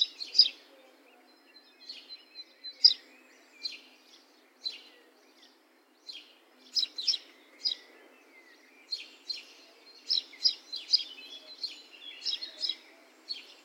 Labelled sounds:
House Sparrow (Passer domesticus)